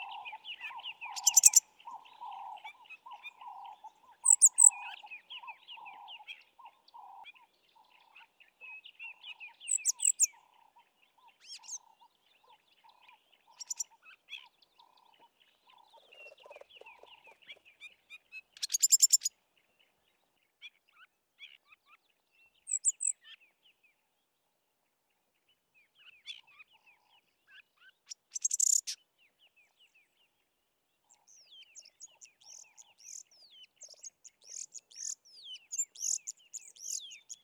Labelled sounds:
Fiscal Flycatcher (Melaenornis silens)
- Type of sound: imitation, song
- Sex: male
- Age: adult
- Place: Makana Local Municipality (near Glen Ambrose), Western District, Eastern Cape, South Africa
- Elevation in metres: 600
- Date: 2021-04-10 09:30
- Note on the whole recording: Male bird seen singing from the top of a bush and throwing in a bit of mimicry of the Cardinal Woodpecker every so often between its wheezy thin call. Recorded in autumn on a calm warm morning